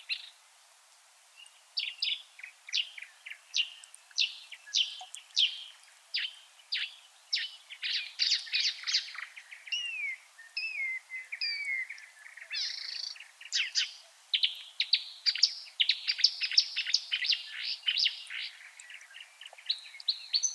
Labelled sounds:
Marsh Warbler (Acrocephalus palustris)
- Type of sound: song